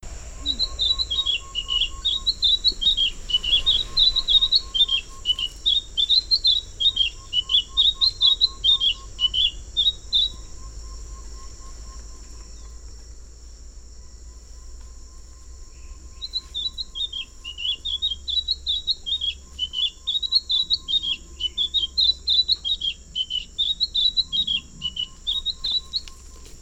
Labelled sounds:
Forest Robin (Stiphrornis erythrothorax)
- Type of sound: song
- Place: Semliki National Park, Bughendera, Bundibugyo, Western Region, Uganda
- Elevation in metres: 700
- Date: 2020-03-12 11:00